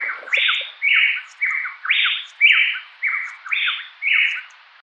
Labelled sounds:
Plain-tailed Wren (Pheugopedius euophrys)
- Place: Cabañas San Isidro, Cosanga, Quijos, Napo, Ecuador
- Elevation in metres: 2100
- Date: 2021-09-28 11:00